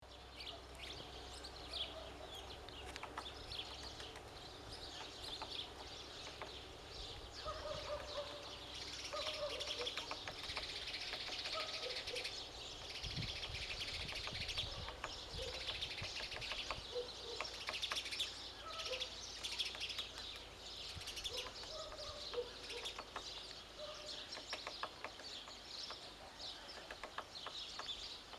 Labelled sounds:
Eurasian Tree Sparrow (Passer montanus)
- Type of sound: call, song, subsong
- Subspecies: montanus
- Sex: female, male
- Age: adult
- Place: Toky, Pidvolochys'kyi district, Ternopil's'ka oblast, Ukraine
- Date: 2021-01-19 12:34